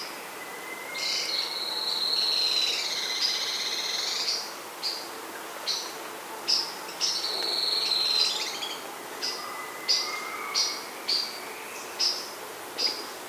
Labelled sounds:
Rufous-breasted Leaftosser (Sclerurus scansor)